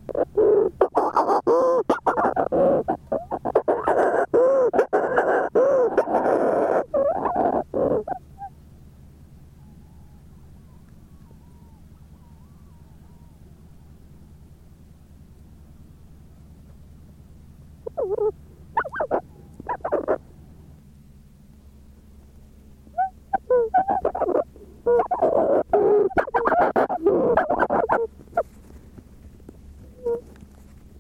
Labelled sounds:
Manx Shearwater (Puffinus puffinus)
- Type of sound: call